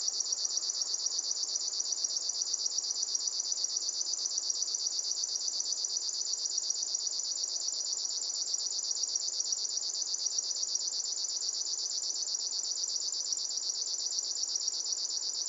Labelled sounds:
River Warbler (Locustella fluviatilis)
- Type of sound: song